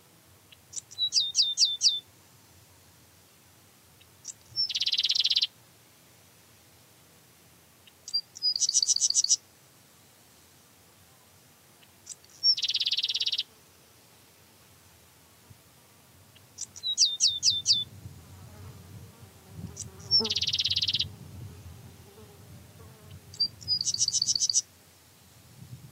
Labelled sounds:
Grass Wren (Cistothorus platensis)
- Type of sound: song